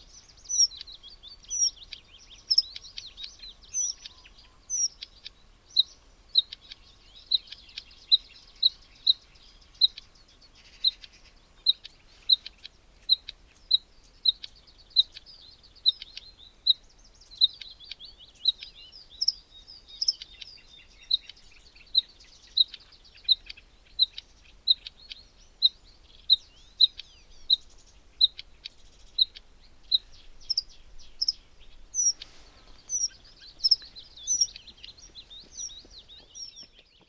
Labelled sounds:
Bluethroat (Luscinia svecica)
- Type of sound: alarm call